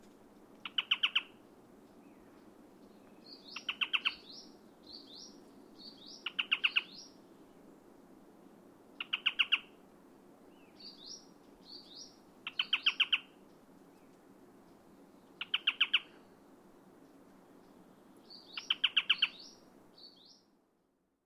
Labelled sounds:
Ochre-flanked Tapaculo (Eugralla paradoxa)
- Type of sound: song, (excited version)
- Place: Parque Nacional Chiloe, Chiloe, X Región, Chile
- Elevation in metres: 10
- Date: 2019-10-22 10:30